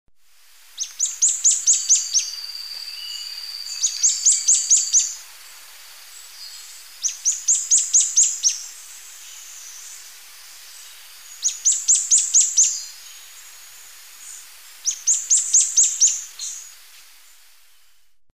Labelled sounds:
Streaked Xenops (Xenops rutilans)
- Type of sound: song
- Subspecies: guayae
- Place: El Oro: upper Buenaventura reserve, Ecuador
- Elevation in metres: 900